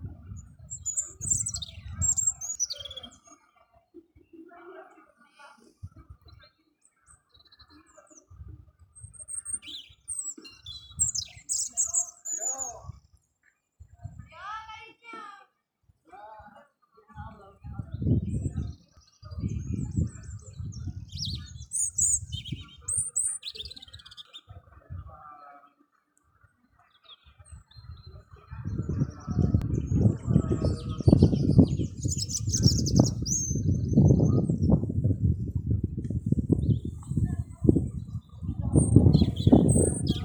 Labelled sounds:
European Robin (Erithacus rubecula)
- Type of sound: song